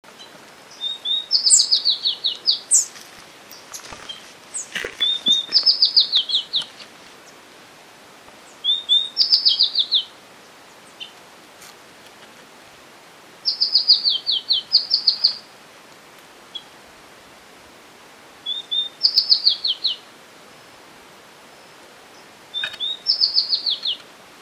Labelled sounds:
Tropical Gnatcatcher (Polioptila plumbea)
- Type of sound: song
- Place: Porto Franco, Maranhão Ecopousada Brasil, Brazil
- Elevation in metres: 280
- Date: 2018-07-16 8:09